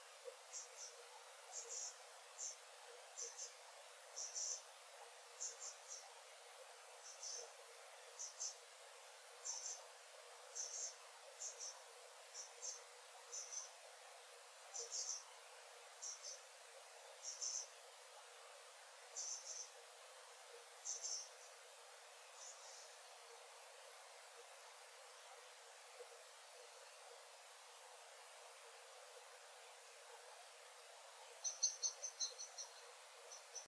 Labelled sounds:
Eurasian Wren (Troglodytes troglodytes)
- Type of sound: call